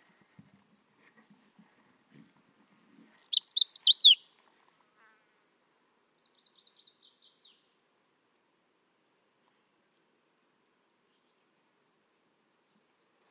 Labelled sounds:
Magnolia Warbler (Setophaga magnolia)
- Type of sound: song